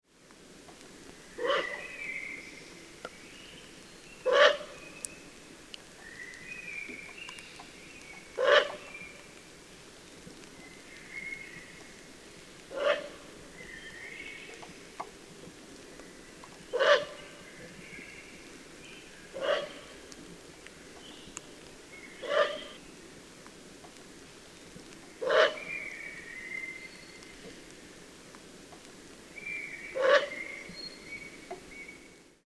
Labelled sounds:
Ural Owl (Strix uralensis)
- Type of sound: begging call
- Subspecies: macroura
- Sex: female
- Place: Gmina Bircza (near Bircza), przemyski, Województwo podkarpackie, Poland
- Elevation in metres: 280
- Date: 2017-03-09 17:50